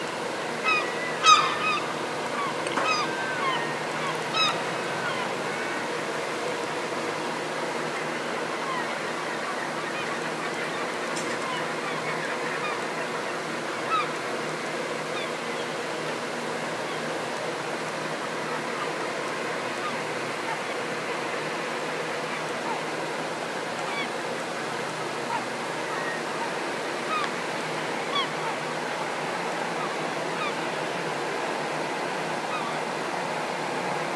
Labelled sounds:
American Herring Gull (Larus smithsonianus)
- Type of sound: call
- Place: Yarmouth Harbour, Yarmouth, Nova Scotia, Canada
- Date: 2015-06-30 22:00
- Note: Several gulls circling and wheeling. Could see a shape in the water but it was too dark to tell